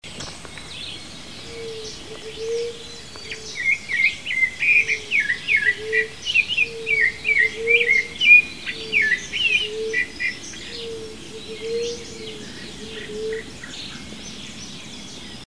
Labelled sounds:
Rufous-bellied Thrush (Turdus rufiventris)
- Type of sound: song
- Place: Salta: Gallinato, 1370 m, Argentina
- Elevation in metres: 1360
- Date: 2021-12-10 06:43
- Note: Just a single phrase before the bird took off